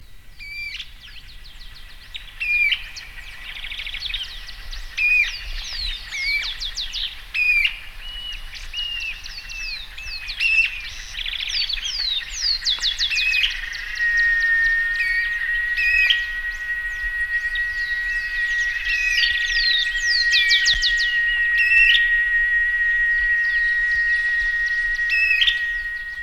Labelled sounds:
Narrow-billed Woodcreeper (Lepidocolaptes angustirostris)
- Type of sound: call
- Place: Comarapa, Santa Cruz, Bolivia
- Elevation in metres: 1700
- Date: 1994-12-24 06:00
- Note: ID certainty 100%. (Archiv. tape 26 side A track 29 seq. A)